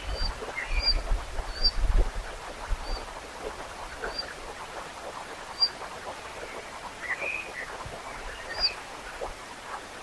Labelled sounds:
Semicollared Flycatcher (Ficedula semitorquata)
- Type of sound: song